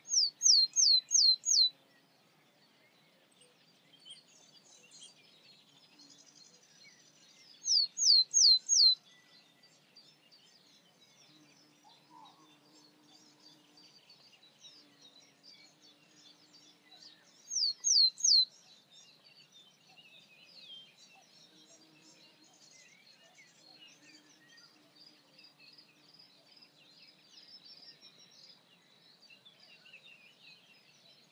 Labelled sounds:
Willow Tit (Poecile montanus)
- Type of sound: song
- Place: Oder-Spree (near Storkow (Mark)), Brandenburg, Germany
- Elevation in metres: 40
- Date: 2021-05-11 04:56